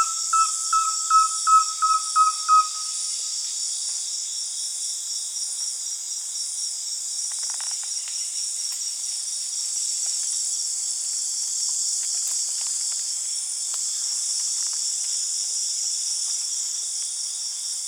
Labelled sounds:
Rusty-belted Tapaculo (Liosceles thoracicus)
- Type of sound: song